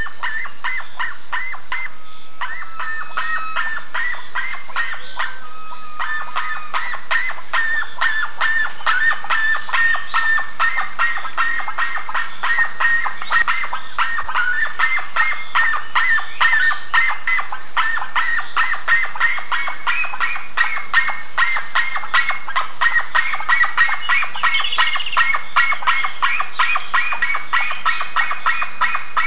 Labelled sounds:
Cauca Guan (Penelope perspicax)
- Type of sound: alarm call